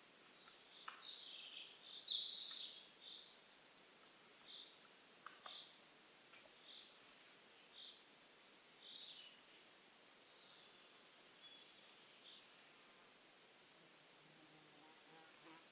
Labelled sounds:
Red-breasted Flycatcher (Ficedula parva)
- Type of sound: song